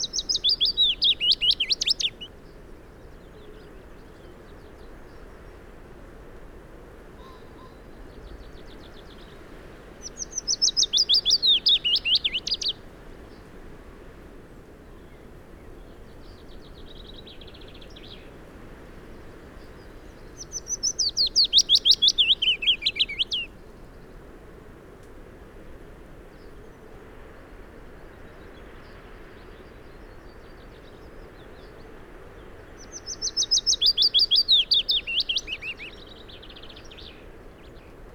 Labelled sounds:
Willow Warbler (Phylloscopus trochilus)
- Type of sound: song
- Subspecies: trochilus
- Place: Ryedale District (near West Lutton), North Yorkshire, England, United Kingdom
- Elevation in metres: 100
- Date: 2018-04-24 05:00